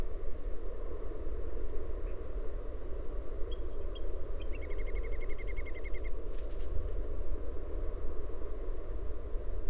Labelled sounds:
Little Grebe (Tachybaptus ruficollis)
- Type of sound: call
- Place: Tacumshin Lake (East End), County Wexford, Ireland
- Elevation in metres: 0
- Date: 2023-08-09 04:30